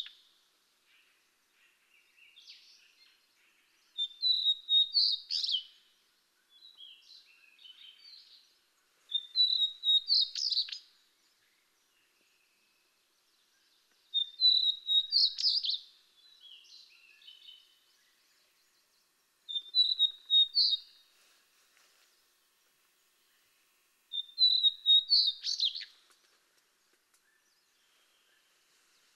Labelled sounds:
White-bellied Redstart (Luscinia phaenicuroides)
- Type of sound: song